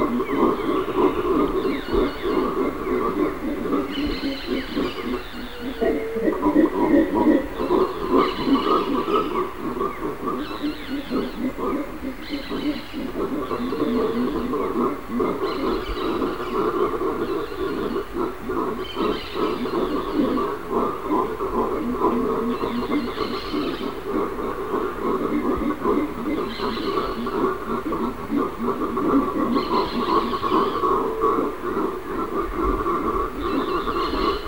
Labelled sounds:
Boat-billed Flycatcher (Megarynchus pitangua)
- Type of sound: song